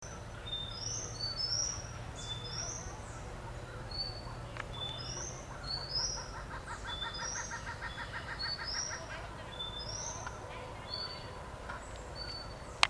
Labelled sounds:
Large-billed Leaf Warbler (Phylloscopus magnirostris)
- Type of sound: song
- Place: Meethirigala Forest Reserve, Sri Lanka
- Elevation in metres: 110
- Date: 2013-10-27 08:30